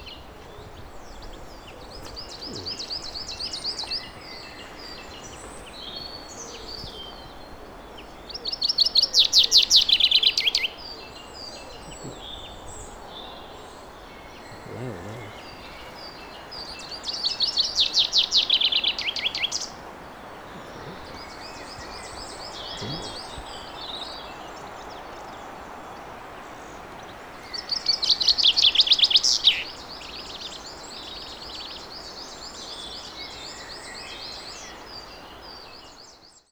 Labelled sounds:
Common Chaffinch (Fringilla coelebs)